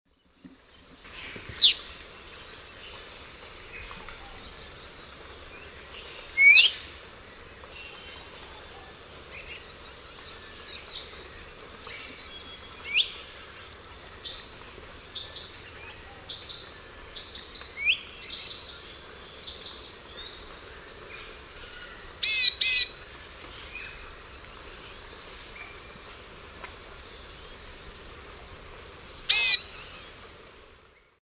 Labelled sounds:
Thick-billed Euphonia (Euphonia laniirostris)
- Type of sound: call, song, song or calls
- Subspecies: melanura
- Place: Sucumbíos: 'Sacha Lodge', n bank Río Napo, Ecuador
- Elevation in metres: 220